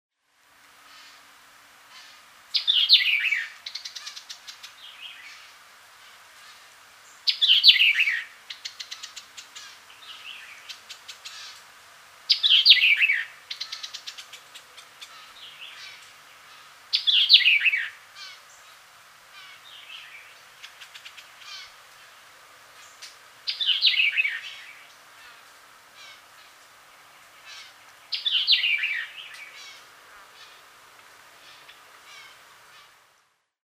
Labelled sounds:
White-eyed Vireo (Vireo griseus)
- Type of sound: begging call, call, song
- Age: juvenile
- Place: Key Largo Dagny Johnson Hammock Botanical SP, Monroe County, Florida, United States
- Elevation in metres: 0
- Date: 2014-05-23 17:12
- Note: adult sang and called, begging juveniles in background